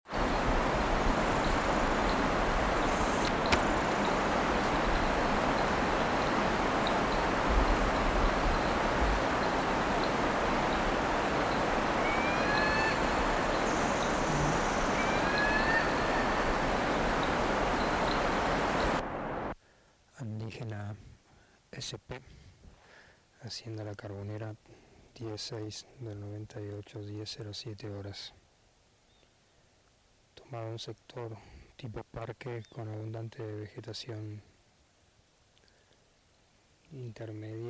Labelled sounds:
Black-billed Mountain Toucan (Andigena nigrirostris)
- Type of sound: song
- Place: Área La Ceja/Toche, Colombia
- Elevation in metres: 2800
- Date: 1998-06-10